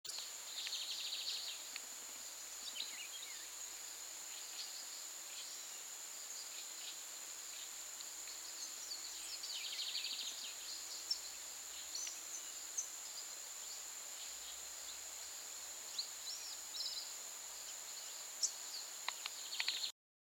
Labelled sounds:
Buff-throated Saltator (Saltator maximus)
- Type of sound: song
- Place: Belo Oriente, Minas Gerais, Brazil
- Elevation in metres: 260
- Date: 2014-03-12 17:00